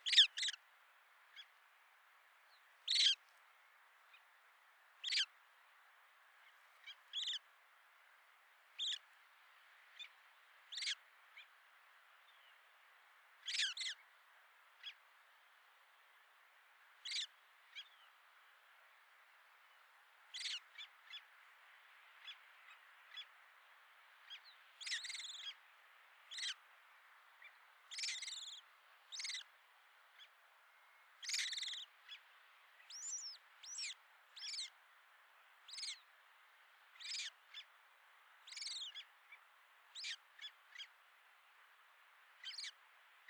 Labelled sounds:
Long-tailed Jaeger (Stercorarius longicaudus)
- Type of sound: begging call
- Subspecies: longicaudus
- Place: Raurejaure, Sweden
- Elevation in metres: 850
- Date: 2014-06-27 21:00
- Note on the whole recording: Youngest of two chicks